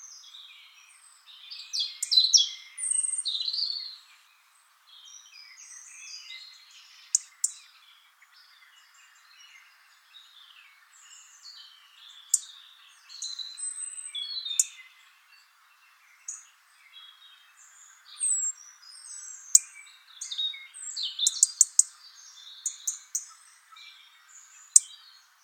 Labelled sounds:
European Robin (Erithacus rubecula)